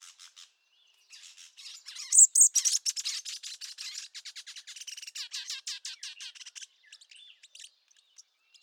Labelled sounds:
White-throated Towhee (Melozone albicollis)
- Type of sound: call
- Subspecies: albicollis
- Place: San Pablo Etla, Oaxaca, Mexico
- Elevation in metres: 1700
- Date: 2021-04-09 07:00